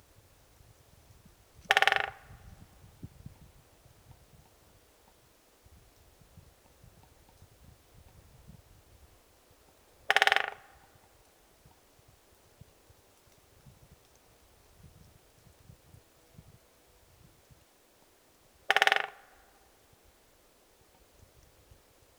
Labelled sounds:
Great Spotted Woodpecker (Dendrocopos major)
- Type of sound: drumming
- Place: Hirvijärvi, Mynämäki, Southwest Finland, Finland
- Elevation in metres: 90
- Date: 2023-05-07 19:24